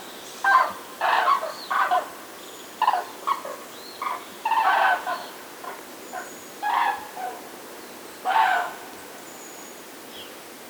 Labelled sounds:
Common Crane (Grus grus)
- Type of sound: flight call